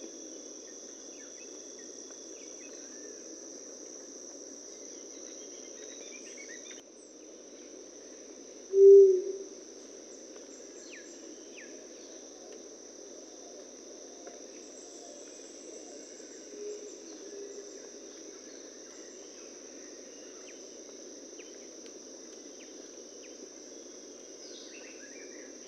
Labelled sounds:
Green-billed Coucal (Centropus chlororhynchos)
- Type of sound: song